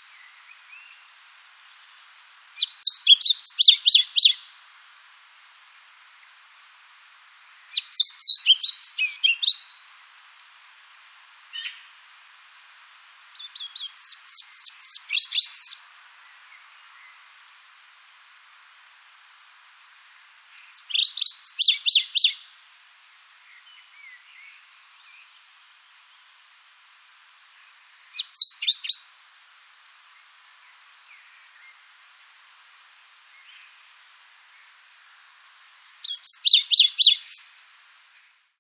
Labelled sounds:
European Pied Flycatcher (Ficedula hypoleuca)
- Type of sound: song